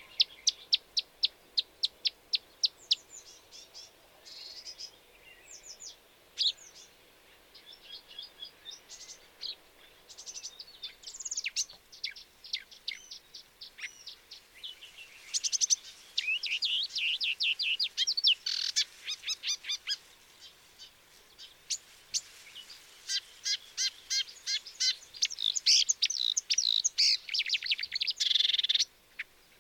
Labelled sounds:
Marsh Warbler (Acrocephalus palustris)
- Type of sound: song